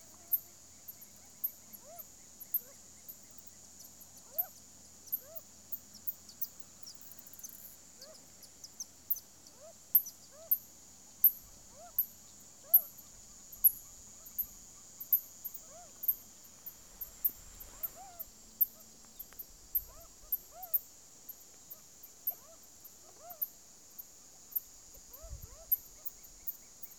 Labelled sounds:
South American Painted-snipe (Nycticryphes semicollaris)